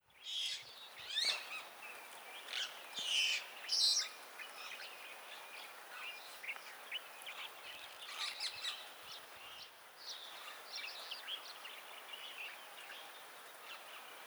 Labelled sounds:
Senegal Parrot (Poicephalus senegalus)
- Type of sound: call
- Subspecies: senegalus
- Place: Ngalou, Palmarin, Fatick, Senegal
- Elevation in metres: 5
- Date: 2019-04-15 08:00
- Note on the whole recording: Several birds in baobab